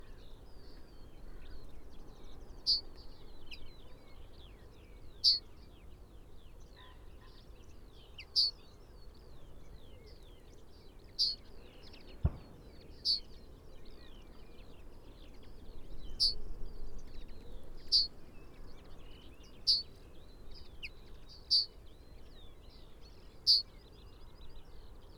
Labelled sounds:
Yellowhammer (Emberiza citrinella)
- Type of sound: call
- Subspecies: citrinella
- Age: adult
- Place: Ryedale District, (near West Lutton), North Yorkshire, England, United Kingdom
- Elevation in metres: 100
- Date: 2020-04-02 06:41
- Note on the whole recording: Yellowhammer call ... dpa 4060s in parabolic to MixPre3 ... not filtered ... background noise